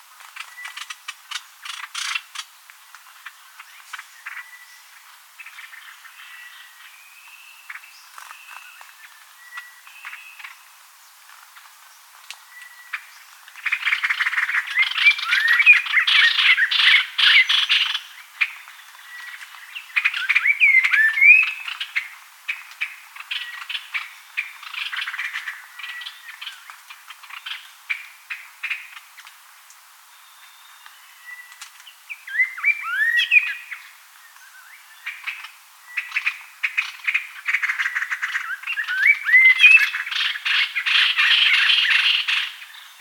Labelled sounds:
Placid Greenbul (Phyllastrephus placidus)
- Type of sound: call
- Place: Dibililo camp, Mafwemiro forest, Mpwapwa, Dodoma Region, Tanzania
- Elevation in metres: 1972
- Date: 2019-06-04 06:46